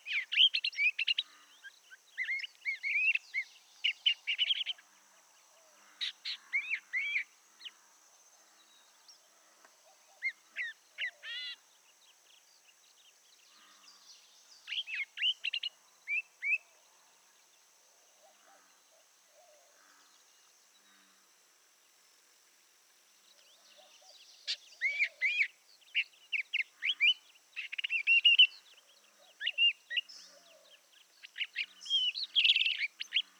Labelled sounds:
Crissal Thrasher (Toxostoma crissale)